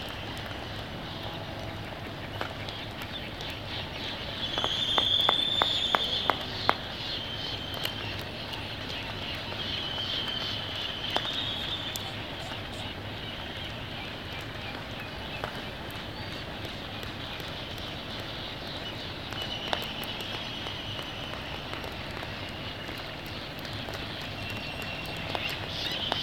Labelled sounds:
Laysan Albatross (Phoebastria immutabilis)